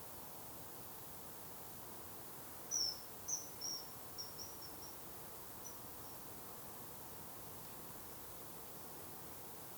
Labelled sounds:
Common Kingfisher (Alcedo atthis)
- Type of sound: call, nocturnal flight call
- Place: Amersfoort, Amersfoort, Utrecht, Netherlands
- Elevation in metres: 30
- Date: 2020-07-06 23:33